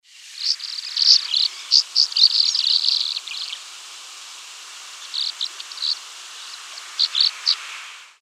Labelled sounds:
Chilean Swallow (Tachycineta leucopyga)
- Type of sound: song
- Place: PN Lago Puelo, Chubut, Argentina